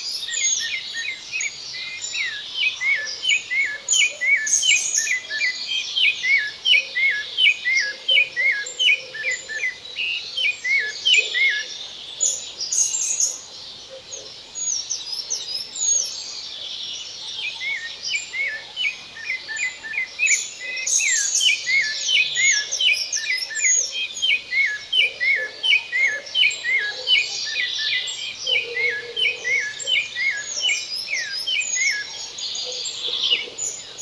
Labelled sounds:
Rufous-bellied Thrush (Turdus rufiventris)
- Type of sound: song